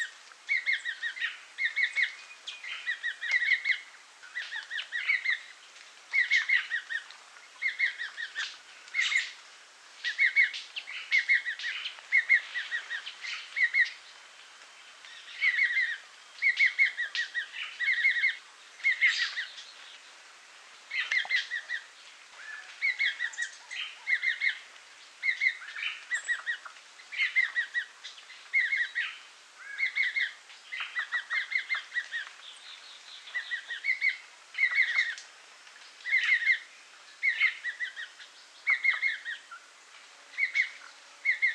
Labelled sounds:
Rufous-margined Antwren (Herpsilochmus rufimarginatus)
- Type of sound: call